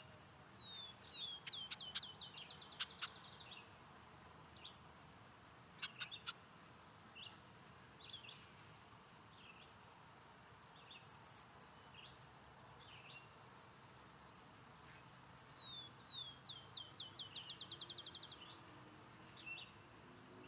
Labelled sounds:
Grasshopper Sparrow (Ammodramus savannarum)